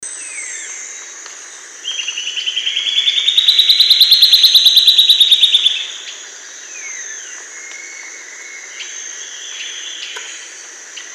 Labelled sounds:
Silvered Antbird (Sclateria naevia)
- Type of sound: song
- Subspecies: naevia
- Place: Chocopot, nw Paramaribo, Suriname
- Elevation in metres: 10
- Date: 2019-07-23 07:06
- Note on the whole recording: Believed to be this species but bird not seen. Corrected by Peter Boesman via forum, as SA, not as a woodcreeper. Many thanks!